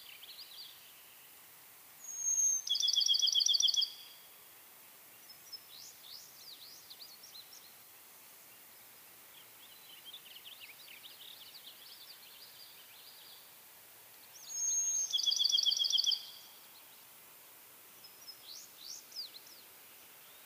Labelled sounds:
Bachman's Sparrow (Peucaea aestivalis)
- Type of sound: song